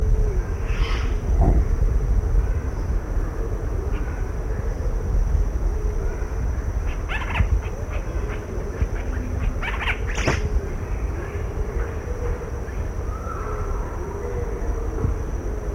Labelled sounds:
Island Monarch (Monarcha cinerascens)
- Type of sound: call
- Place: Talaud, Indonesia
- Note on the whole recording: Previously published on AVoCet as AV5298. Certainty: slightly less than 100%. ID determined by: seen. GPS: estimate from Google Earth. Recorded August 19-21, 1996